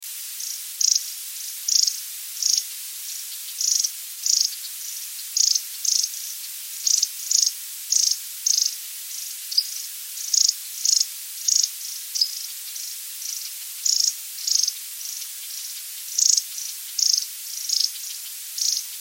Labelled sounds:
Long-billed Crombec (Sylvietta rufescens)
- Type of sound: call
- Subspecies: pallida
- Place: Kruger NP, South Africa
- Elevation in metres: 300
- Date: 2009-12-27 16:41